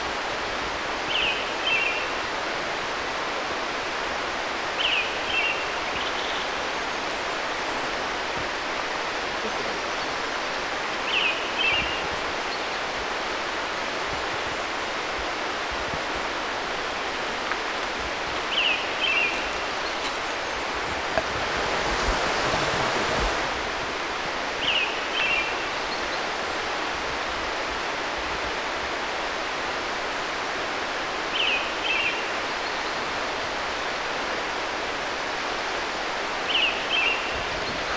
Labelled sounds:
Brown-headed Thrush (Turdus chrysolaus)
- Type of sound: song
- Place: White River, Akan National Park, Hokkaido, Japan
- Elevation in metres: 400
- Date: 2012-05-25
- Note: Identified by voice but not seen. Loud noise from the White River and intermittent human sounds